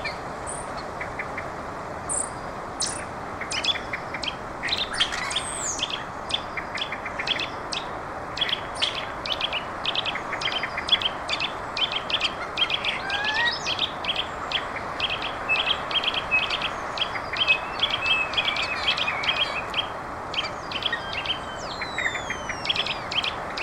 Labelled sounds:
Common Starling (Sturnus vulgaris)
- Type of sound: song